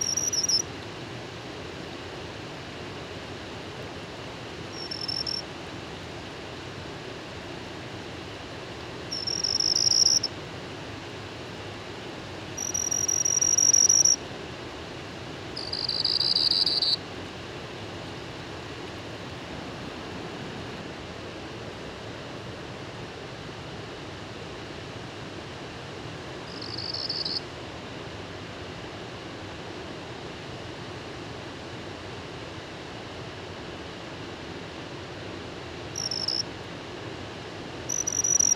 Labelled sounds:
Plumbeous Water Redstart (Phoenicurus fuliginosus)
- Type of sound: song